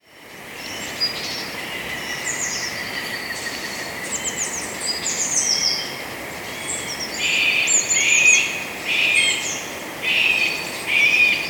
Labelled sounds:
Middle Spotted Woodpecker (Dendrocoptes medius)
- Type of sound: song
- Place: Liesbosch, Breda, Noord-Brabant, Netherlands
- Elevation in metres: 10
- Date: 2024-02-01 08:59